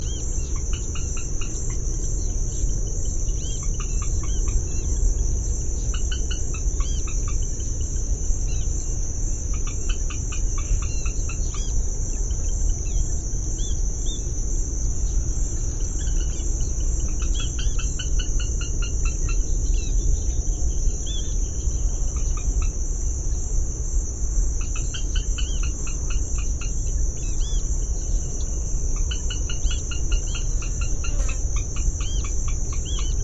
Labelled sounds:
Sora (Porzana carolina)
- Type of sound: call
- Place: Minatitlan, refineria de SAnta Alejandrina, Veracruz, Mexico
- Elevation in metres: 40
- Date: 2015-10-30 08:30